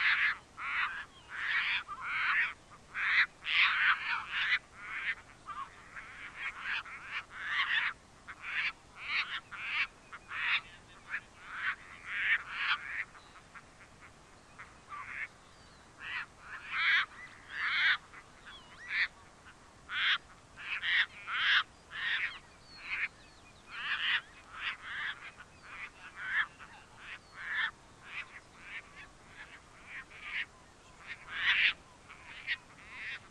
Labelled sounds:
Caspian Tern (Hydroprogne caspia)
- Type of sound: call